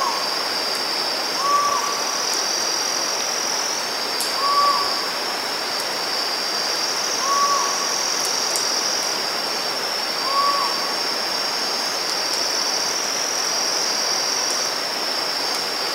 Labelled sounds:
Collared Forest Falcon (Micrastur semitorquatus)
- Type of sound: song